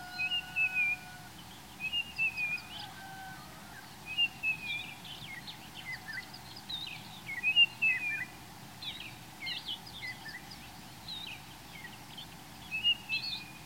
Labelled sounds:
Red-winged Lark (Mirafra hypermetra)
- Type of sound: song
- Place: Kisongo, Arusha, Tanzania
- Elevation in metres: 1400
- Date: 2011-11-24 08:00